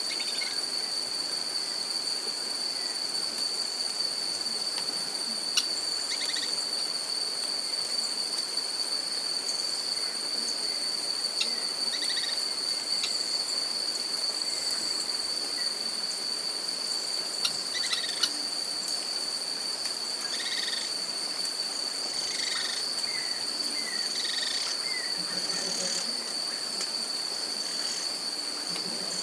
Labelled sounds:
Dark-breasted Spinetail (Synallaxis albigularis)
- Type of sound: call
- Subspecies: albigularis
- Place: Gualaquiza, Morona Santiago, Ecuador
- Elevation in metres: 1600
- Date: 2014-04-16 18:00